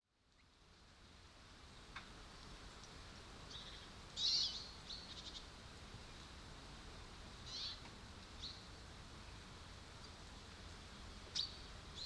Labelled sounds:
Brambling (Fringilla montifringilla)
- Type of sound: call
- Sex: female, male
- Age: adult, juvenile
- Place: Robertsfors Ö, Robertsfors Municipality, Västerbottens län, Sweden
- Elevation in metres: 0
- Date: 2022-08-02 20:30
- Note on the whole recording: Binaural recording of northern woodland, full of feeding birds